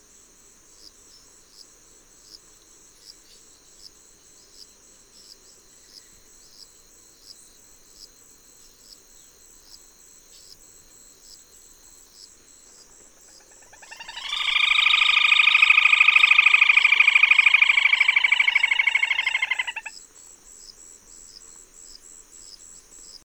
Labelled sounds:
Black-banded Crake (Laterallus fasciatus)
- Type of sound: song